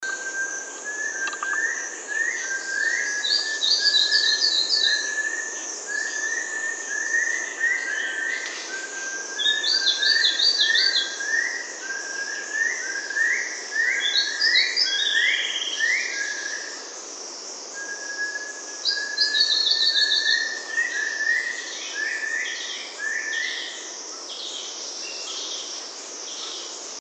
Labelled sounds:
Rufous-throated Partridge (Arborophila rufogularis)
- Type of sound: call
- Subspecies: annamensis
- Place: Trail to Mt Bidoup peak, Dalat, Vietnam
- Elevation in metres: 1730
- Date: 2014-03-05 10:40
- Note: [The birds were only seen briefly and I am fairly confident that they were Rufous-throated Partridge, based on the tone of the calls . However, Bar-backed Partridge was also seen in the vicinity, lower down the mountain]